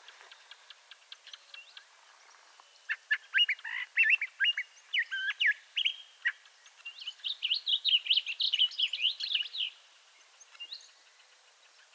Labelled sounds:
Curve-billed Thrasher (Toxostoma curvirostre)